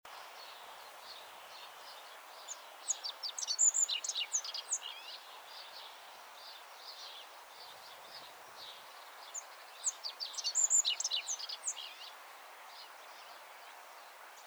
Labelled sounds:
Rock Bunting (Emberiza cia)
- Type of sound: song
- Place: Tajo - Salor (near Herreruela), Cáceres, Extremadura, Spain
- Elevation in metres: 200
- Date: 2016-06-10 13:30